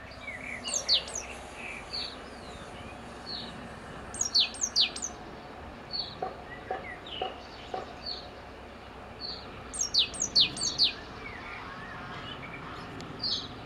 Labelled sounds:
Great Tit (Parus major)
- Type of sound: song